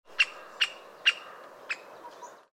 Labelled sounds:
Himalayan Woodpecker (Dendrocopos himalayensis)
- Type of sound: call
- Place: Chopta, Kedarnath NP, Uttarakhand, India
- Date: 2019-04-18 09:30